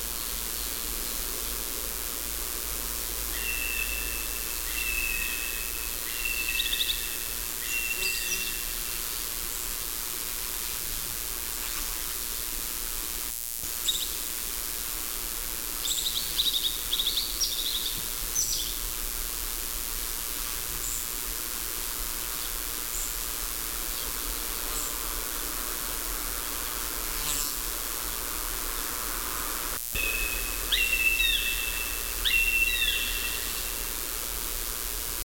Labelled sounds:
Northern Goshawk (Accipiter gentilis)
- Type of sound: Call